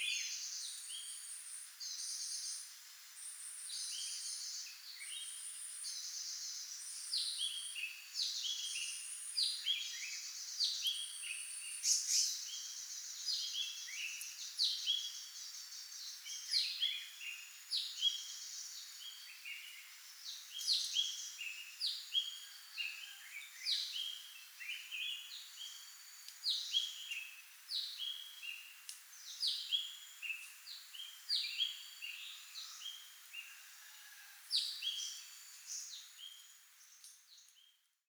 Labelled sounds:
Golden-fronted Leafbird (Chloropsis aurifrons)